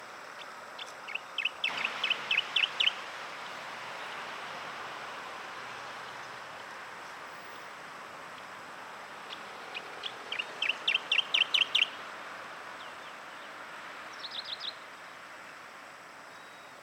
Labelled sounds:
Striated Grassbird (Megalurus palustris)
- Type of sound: song
- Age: adult
- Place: Penampang District (near Donggongon), Bahagian Pantai Barat, Sabah, Malaysia
- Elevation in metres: 0
- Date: 2023-03-29 09:49